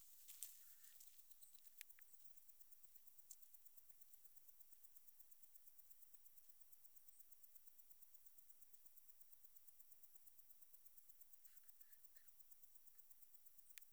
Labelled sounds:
Common Green Grasshopper (Omocestus viridulus)
- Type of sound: calling song
- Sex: male
- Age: adult
- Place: Grand Est, Haut-Rhin, Route des Crêtes, Saint-Amarin, Thann-Guebwiller, France
- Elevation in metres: 1212
- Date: 2022-07-29